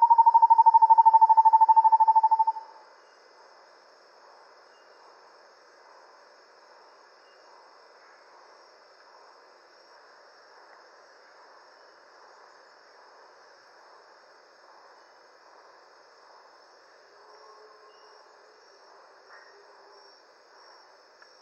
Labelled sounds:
Foothill Screech Owl (Megascops roraimae)
- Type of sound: song